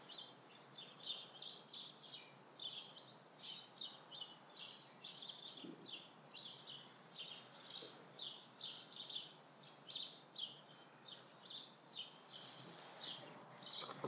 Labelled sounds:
House Sparrow (Passer domesticus)
- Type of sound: call
- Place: Bobingen / Schwettinger -in Bayern, Germany
- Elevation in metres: 516
- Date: 2022-02-04